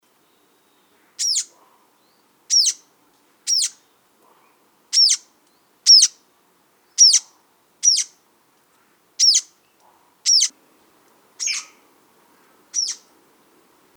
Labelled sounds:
Rufous-tailed Antbird (Drymophila genei)
- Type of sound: call
- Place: Road to Pedra do Baú, Campos do Jordão, SP, Brazil
- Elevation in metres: 1400
- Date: 2002-04-03 09:40
- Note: High altitude montane forest with bamboo